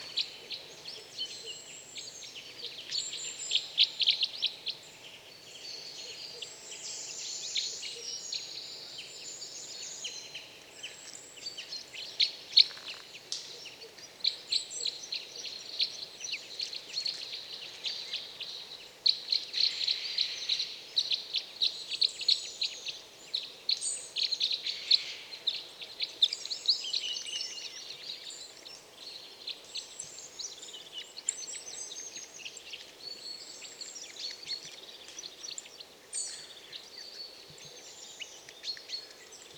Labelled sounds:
Red Crossbill (Loxia curvirostra)
- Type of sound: alarm call, call, flight call, song
- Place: Gambaiseuil, Yvelines, Île-de-France, France
- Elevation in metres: 150
- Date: 2021-10-10 08:30